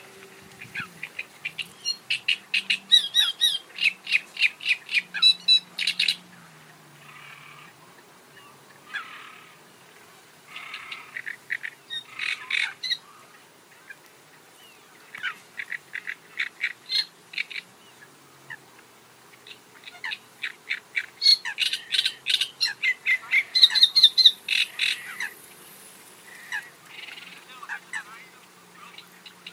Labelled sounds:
Great Reed Warbler (Acrocephalus arundinaceus)
- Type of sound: song
- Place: Nijkerk, Nijkerk, Gelderland, Netherlands
- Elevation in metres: 0
- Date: 2022-05-15 13:00